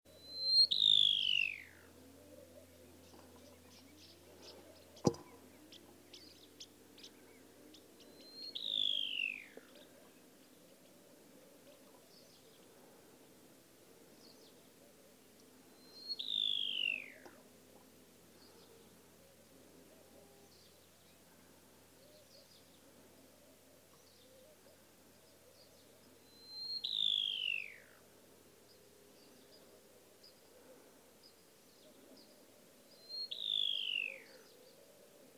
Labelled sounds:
African Rock Pipit (Anthus crenatus)
- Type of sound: song
- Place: Bleskkop, Luckhof, Free State, South Africa
- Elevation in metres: 1200
- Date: 2012-08-21 07:30